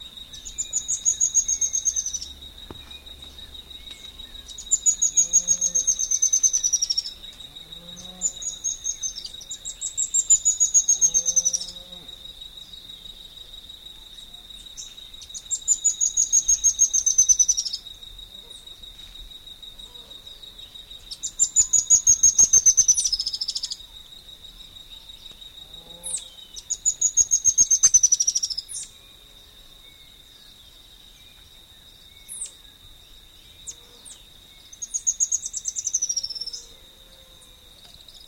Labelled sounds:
Ash-browed Spinetail (Cranioleuca curtata)
- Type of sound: song
- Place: Tena, Laguna de pedro palo, Cundinamarca, Colombia
- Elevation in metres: 2000
- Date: 2005-08-22 5:55
- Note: El mismo que XC12469